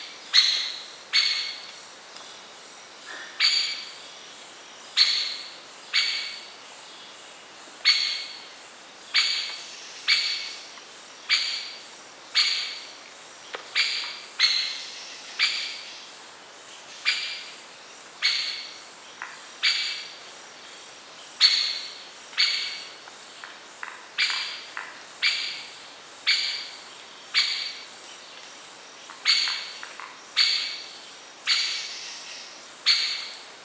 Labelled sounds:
Stripe-breasted Woodpecker (Dendrocopos atratus)
- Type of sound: call